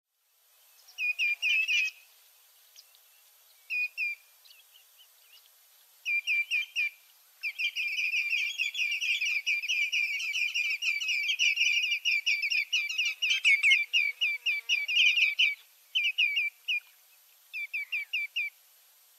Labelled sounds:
Common Greenshank (Tringa nebularia)
- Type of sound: call
- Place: Haversi rand, Riguldi, Noarootsi Parish, Lääne County, Estonia
- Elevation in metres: 0
- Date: 2017-08-21 19:16
- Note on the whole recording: Recorded from webcam Haversi rand, Riguldi, Noarootsi vald, Laanemaa, Estonia